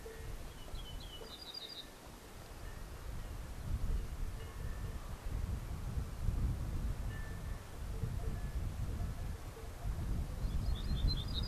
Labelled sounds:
Ortolan Bunting (Emberiza hortulana)
- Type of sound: song
- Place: Canosio, Italy
- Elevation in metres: 2400
- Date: 2011-07-10 14:15